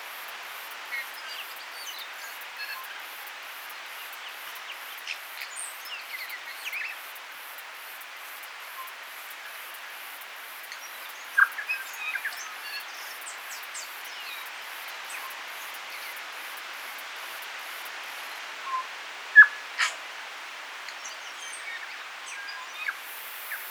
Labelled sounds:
New Zealand Bellbird (Anthornis melanura)